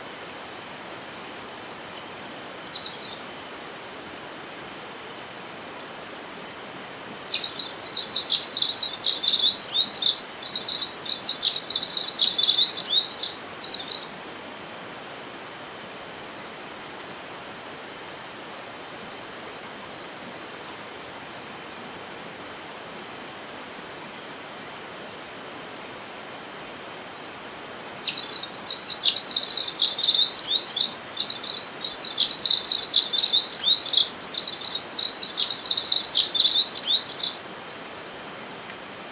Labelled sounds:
Burnished-buff Tanager (Stilpnia cayana)
- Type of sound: song
- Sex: male
- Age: adult
- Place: Botumirim, Minas Gerais, Brazil
- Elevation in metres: 950
- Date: 2020-01-13 16:01